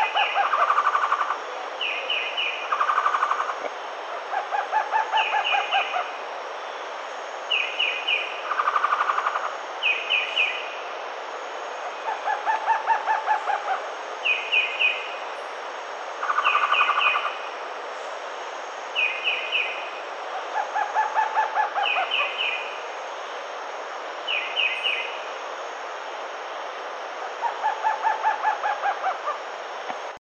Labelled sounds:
Lattice-tailed Trogon (Trogon clathratus)